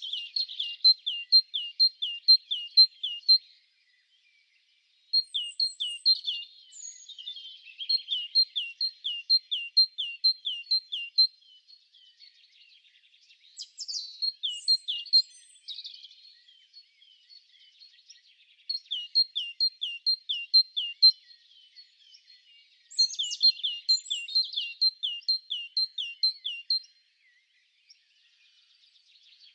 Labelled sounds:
Great Tit (Parus major)
- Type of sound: song